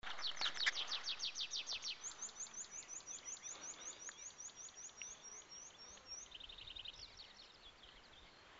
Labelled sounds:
Tree Pipit (Anthus trivialis)
- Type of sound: song
- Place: Poretskiy rayon, Chuvashia, Russian Federation
- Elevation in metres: 170
- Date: 2013-06-09 08:00